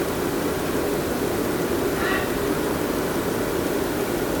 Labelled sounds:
Grey Heron (Ardea cinerea)
- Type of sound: nocturnal flight call
- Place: Uppsala, Uppsala, Uppsala län, Sweden
- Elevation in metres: 30
- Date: 2022-02-28 00:45
- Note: Nocmig recording. Normalized to -3dB and highpass filter 450